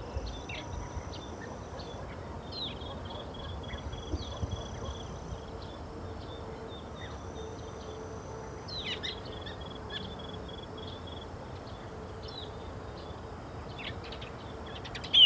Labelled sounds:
White-collared Blackbird (Turdus albocinctus)
- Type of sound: song